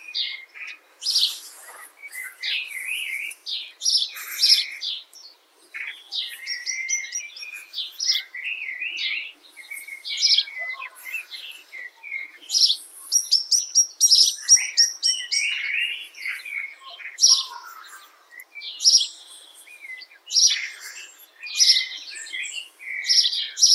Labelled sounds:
House Sparrow (Passer domesticus)